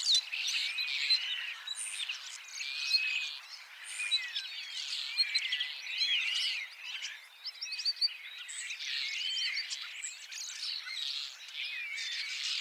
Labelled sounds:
Common Starling (Sturnus vulgaris)